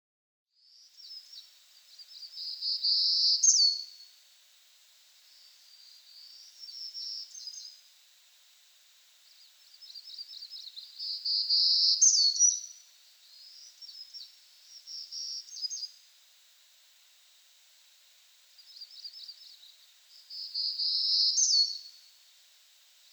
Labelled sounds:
Townsend's Warbler (Setophaga townsendi)
- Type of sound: song
- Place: Libby Dam area, Libby, Montana, United States
- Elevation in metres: 1000
- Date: 2011-06-03 14:20